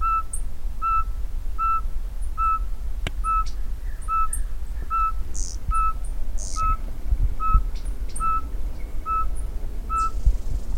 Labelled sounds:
Yungas Pygmy Owl (Glaucidium bolivianum)
- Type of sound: Call?